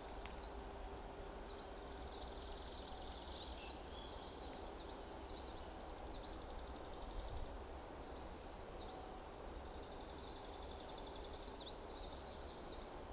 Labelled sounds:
Yellow-browed Warbler (Phylloscopus inornatus)
- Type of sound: song